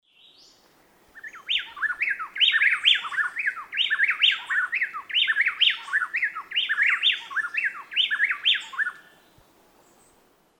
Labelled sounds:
Plain-tailed Wren (Pheugopedius euophrys)
- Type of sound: duet
- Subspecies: longipes
- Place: Napo: 'Cabañas San Isidro', 1-2 km SW Cosanga, Ecuador
- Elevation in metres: 2100